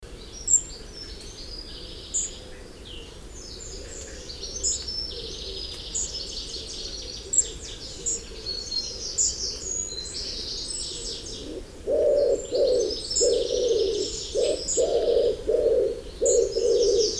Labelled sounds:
Spotted Flycatcher (Muscicapa striata)
- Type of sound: begging call
- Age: juvenile
- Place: Ryedale District (near West Lutton), North Yorkshire, England, United Kingdom
- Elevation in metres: 110
- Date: 2011-08-11 15:00
- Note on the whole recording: Spotted flycatcher nest soundscape ... parabolic ... two nestlings calling ... rather swamped by background noises